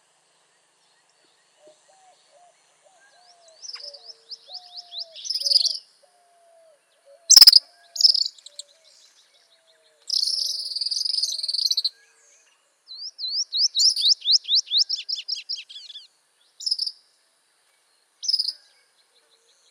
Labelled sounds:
Cinnamon-rumped Seedeater (Sporophila torqueola)
- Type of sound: song